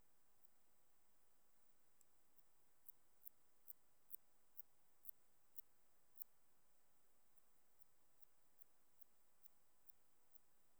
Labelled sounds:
Dark-palped Toothed Grasshopper (Stenobothrus grammicus)